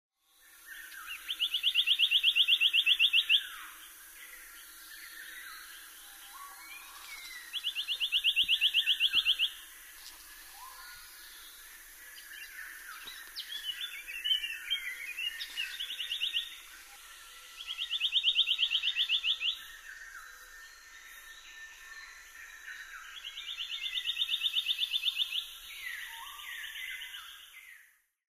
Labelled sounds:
Grey Longbill (Macrosphenus concolor)